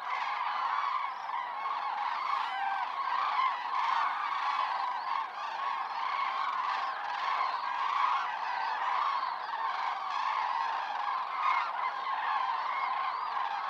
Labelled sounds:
Common Crane (Grus grus)